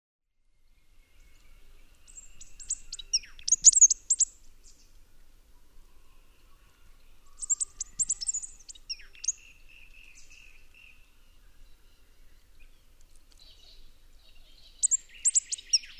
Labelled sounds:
Buff-rumped Thornbill (Acanthiza reguloides)
- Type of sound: song
- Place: Bendigo area, Victoria, Australia
- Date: 2023-10-29 08:00